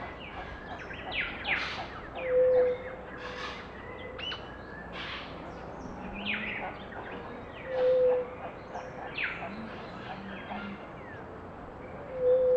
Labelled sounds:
Grey-fronted Dove (Leptotila rufaxilla)
- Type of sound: song